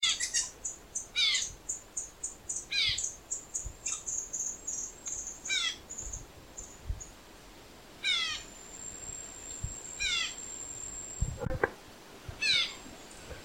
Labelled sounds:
Grey Catbird (Dumetella carolinensis)
- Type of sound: call
- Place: Km 18.4, Tulum-Coba Rd, Quintana Roo, Mexico
- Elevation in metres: 20
- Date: 2019-02-09 17:15
- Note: repeated calls in the forest